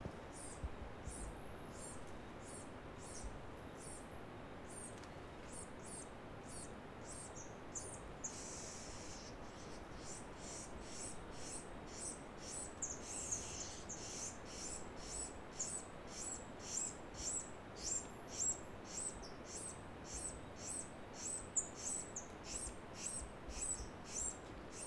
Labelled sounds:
Blue-winged Mountain Tanager (Anisognathus somptuosus)
- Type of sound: call
- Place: Ibagué, Tolima, Colombia
- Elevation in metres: 2500
- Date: 2023-03-17 10:00